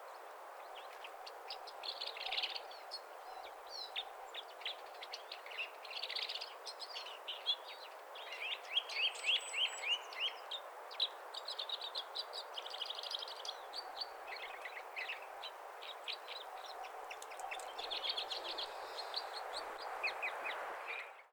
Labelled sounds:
Two-barred Crossbill (Loxia leucoptera)